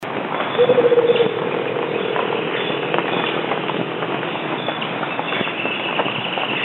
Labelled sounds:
Brown-chested Barbet (Capito brunneipectus)
- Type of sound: song
- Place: TI Coatá-Laranjal, south of Borba, AM, Brazil
- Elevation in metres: 30
- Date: 2006-02-08 06:30